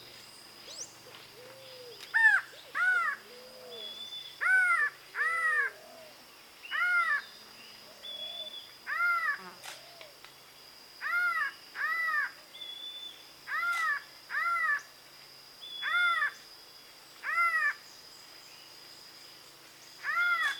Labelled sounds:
Upland Antshrike (Thamnophilus aroyae)
- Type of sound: call, duet
- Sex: female, male
- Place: Apolo, Franz Tamayo, Departamento de La Paz, Bolivia
- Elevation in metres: 1600
- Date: 2021-12-11 08:28